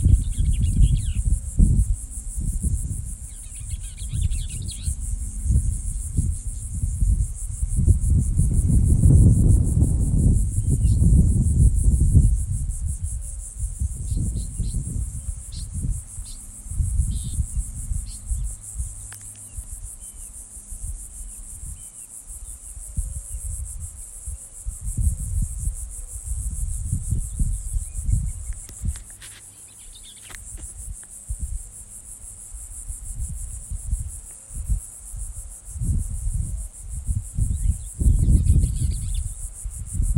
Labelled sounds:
Bell's Vireo (Vireo bellii)